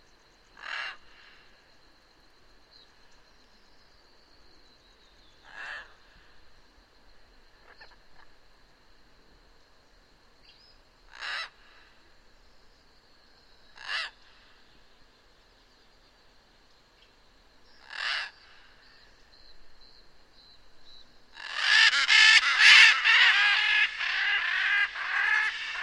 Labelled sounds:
Military Macaw (Ara militaris)
- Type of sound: flight call